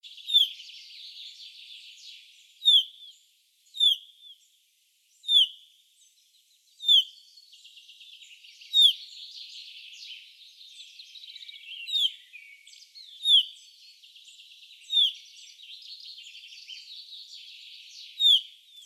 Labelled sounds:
Common Chaffinch (Fringilla coelebs)
- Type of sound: call
- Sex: male
- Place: Lesbos Prefecture, North Aegean, Egeo, Greece
- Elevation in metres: 10
- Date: 2014-04-26 08:00